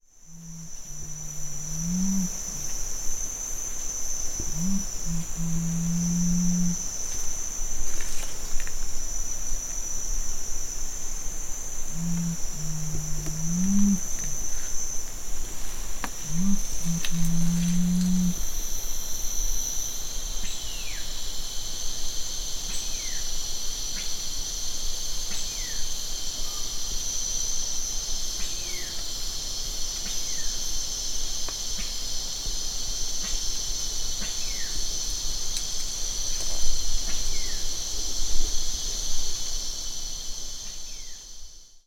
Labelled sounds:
Salvin's Curassow (Mitu salvini)
- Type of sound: call, song
- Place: RN La Isla Escondida, Colombia
- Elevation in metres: 850
- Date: 2023-06-11 12:00